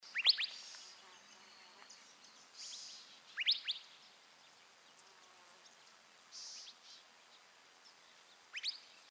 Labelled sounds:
Curve-billed Thrasher (Toxostoma curvirostre)
- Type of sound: call
- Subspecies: palmeri
- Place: Alamo Canyon, Organ Pipe Cactus N.M., Arizona, United States
- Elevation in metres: 500
- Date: 2012-08-20 06:48